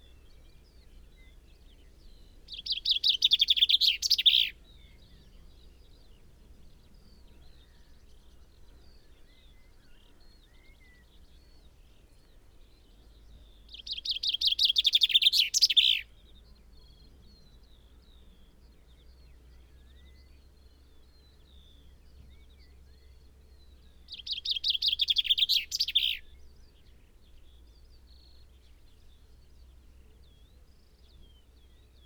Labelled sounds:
Common Chaffinch (Fringilla coelebs)
- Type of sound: song
- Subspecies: coelebs
- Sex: male
- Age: adult
- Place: Ryedale District (near Helperthorpe), North Yorkshire, England, United Kingdom
- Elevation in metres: 80
- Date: 2022-06-07 07:02